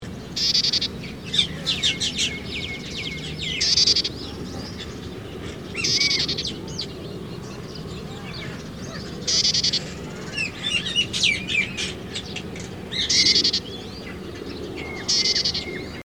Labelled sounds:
Lesser Whitethroat (Curruca curruca)
- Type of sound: call
- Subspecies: halimodendri
- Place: Al Batinah North Governorate, Oman
- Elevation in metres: 10
- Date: 2018-11-10 08:00